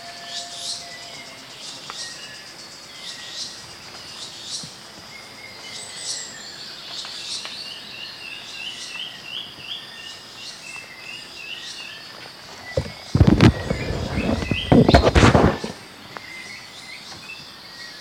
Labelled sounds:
Grey-throated Leaftosser (Sclerurus albigularis)